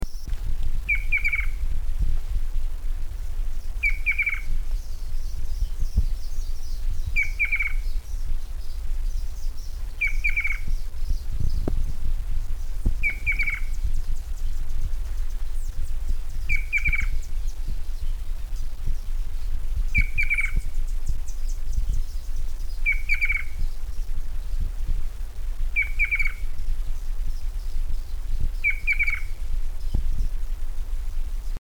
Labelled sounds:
Equatorial Antpitta (Grallaria saturata)
- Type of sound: song
- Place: Yanacocha reserve, Pichincha, Ecuador
- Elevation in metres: 3400
- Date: 2005-11-23 8:45